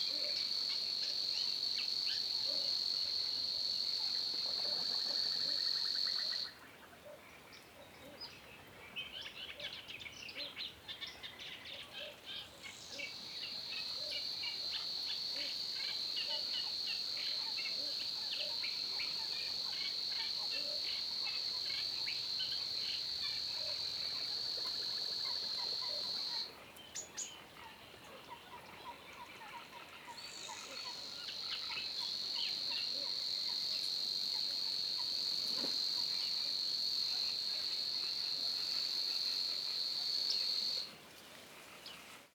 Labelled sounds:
Savi's Warbler (Locustella luscinioides)
- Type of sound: song